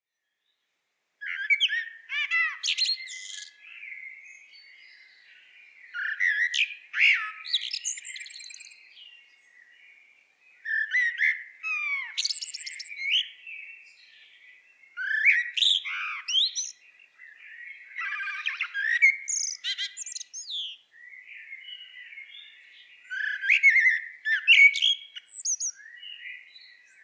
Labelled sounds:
Common Blackbird (Turdus merula)
- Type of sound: dawn song
- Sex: male
- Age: adult
- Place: Essen-Werden, Ruhrgebiet, Nordrhein-Westfalen, Germany
- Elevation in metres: 90
- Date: 2018-04-07 06:05
- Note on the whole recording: 110 - MO16